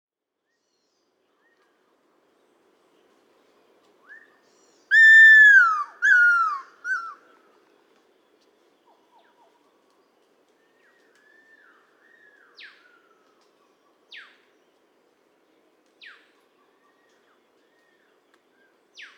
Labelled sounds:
Cuckoo Roller (Leptosomus discolor)
- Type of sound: song
- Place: Ranomafana trail, Ranomafana NP, Fianarantsoa Prov., Madagascar
- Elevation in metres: 1000
- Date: 2015-10-31 10:53